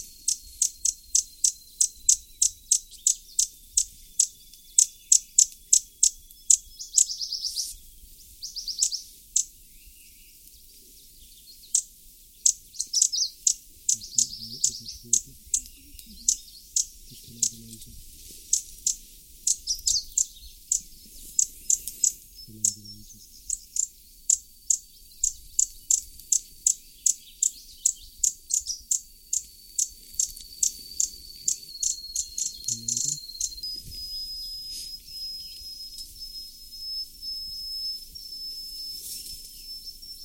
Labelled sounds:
Yellow-bellied Bush Warbler (Horornis acanthizoides)
- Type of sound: song